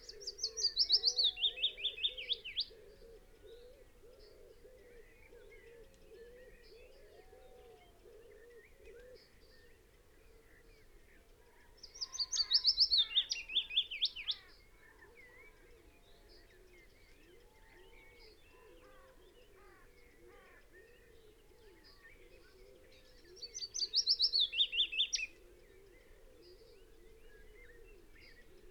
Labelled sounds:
Willow Warbler (Phylloscopus trochilus)
- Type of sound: song